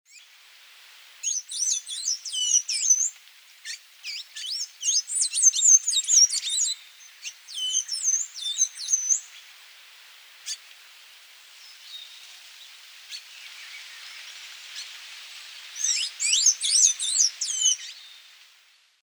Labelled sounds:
Blue-grey Tanager (Thraupis episcopus)
- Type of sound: song
- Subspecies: coelestis
- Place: Napo: 'Cabañas San Isidro', 1-2 km SW Cosanga, Ecuador
- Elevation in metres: 2050
- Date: 1997-03-03